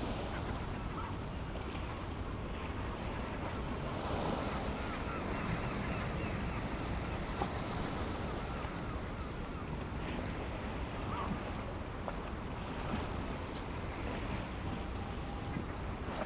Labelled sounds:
European Herring Gull (Larus argentatus)